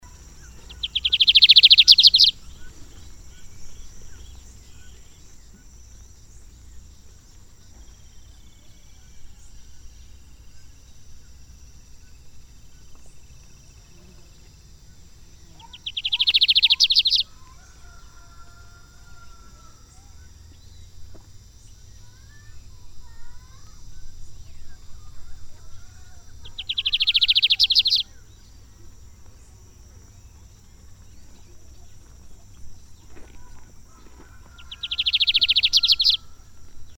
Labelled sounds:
Lined Seedeater (Sporophila lineola)
- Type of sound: song
- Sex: male
- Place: Porto Grande, AP. Hotel Sonho Meu, Brazil
- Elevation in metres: 100
- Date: 2000-12-04 08:30
- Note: Access road to hotel - degraded area with long grass and small bushes - song, probably by same male as in XC216104, after playback of XC216104